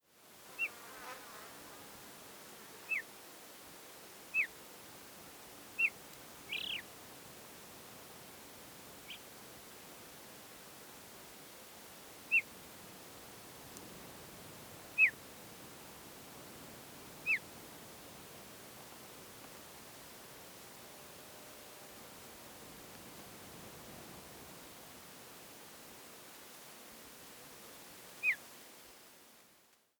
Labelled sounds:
Desert Lark (Ammomanes deserti)
- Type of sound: call
- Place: Guetar, Gafsa, Tunisia
- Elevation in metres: 190
- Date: 2016-02-19 11:20